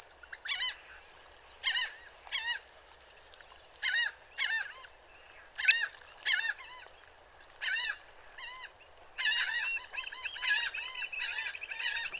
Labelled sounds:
Laughing Gull (Leucophaeus atricilla)
- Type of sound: flight call
- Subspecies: megalopterus
- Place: Paredones, Ahome, Sinaloa, Mexico
- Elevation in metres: 0
- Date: 2020-06-25 20:00